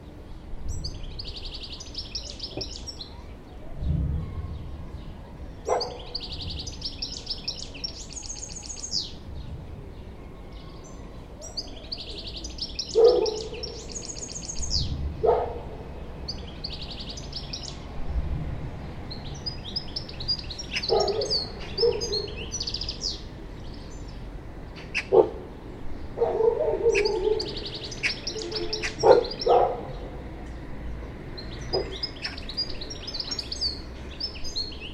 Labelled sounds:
European Goldfinch (Carduelis carduelis)
- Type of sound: song
- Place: Casale Poggio del Tiglio, Viagrande, Provincia di Catania, Sicilia, Italy
- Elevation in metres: 550
- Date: 2019-07-18 19:36
- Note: Etna erupting is clearly heard, but the sound is very low pitched, so use headphones or high quality loudspeakers. With in-built computer speakers, essentially none of it is heard. Not something you normally encounter when recording birds! Super cool! :)